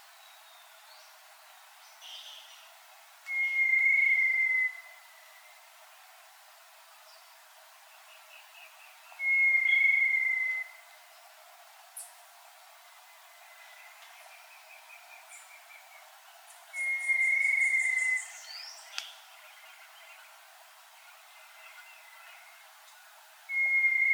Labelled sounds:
Little Tinamou (Crypturellus soui)
- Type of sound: song